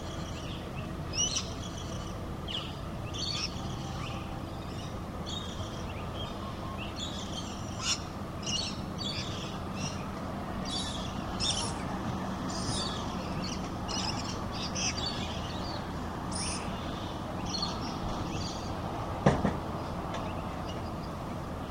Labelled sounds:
Red-collared Lorikeet (Trichoglossus rubritorquis)
- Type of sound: call